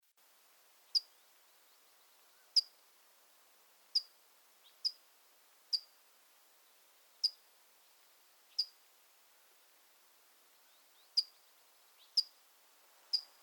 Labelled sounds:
California Towhee (Melozone crissalis)
- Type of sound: call
- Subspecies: crissalis
- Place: Santa Ana River Valley, San Bernardino Mountains, United States
- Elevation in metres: 1800
- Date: 2001-06-03 07:10